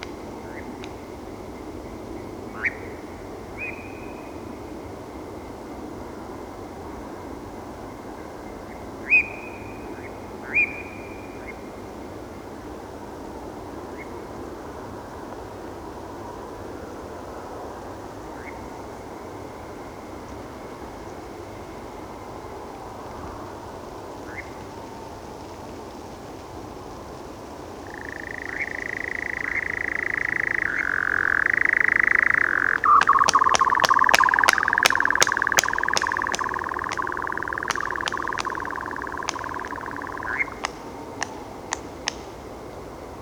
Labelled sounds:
European Nightjar (Caprimulgus europaeus)